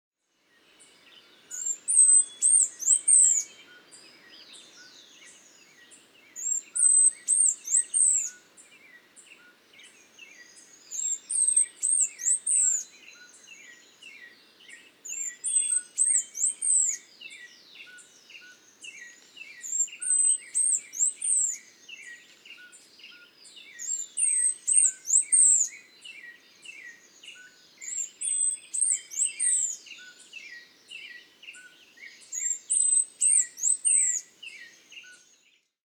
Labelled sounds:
Chestnut-capped Brushfinch (Arremon brunneinucha)
- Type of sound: song
- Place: Sendero los Quetzales (Cerro Punta side), Panama
- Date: 2015-03-02 6:00